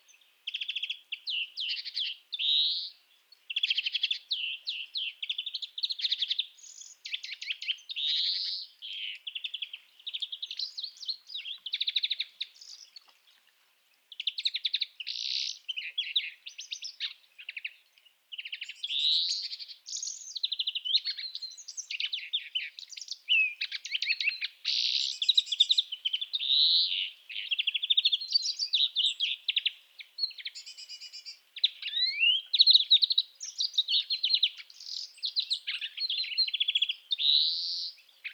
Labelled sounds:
European Greenfinch (Chloris chloris)
- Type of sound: song